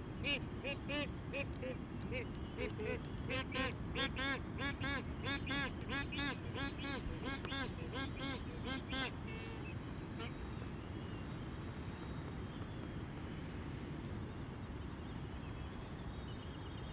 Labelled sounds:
Black-footed Albatross (Phoebastria nigripes)
- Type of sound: call